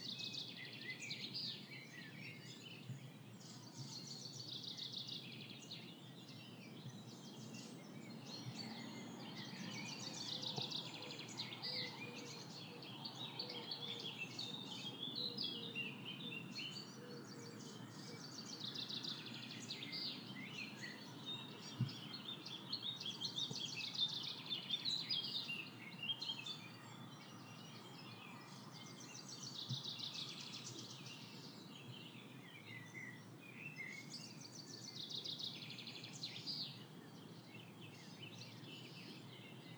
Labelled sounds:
Eurasian Blackcap (Sylvia atricapilla)